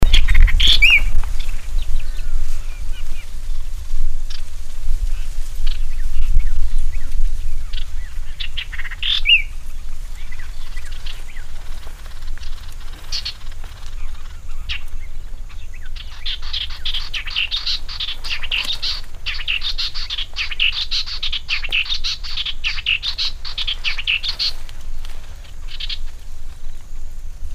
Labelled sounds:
Marsh Babbler (Pellorneum palustre)
- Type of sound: song
- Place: Dibru-Saikhowa NP, Assam, India
- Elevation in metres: 160
- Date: 2011-04-10 08:00